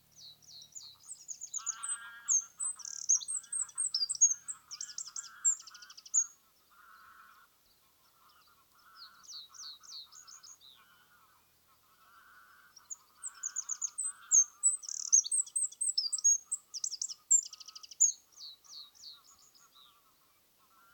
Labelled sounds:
Eurasian Wren (Troglodytes troglodytes)
- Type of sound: subsong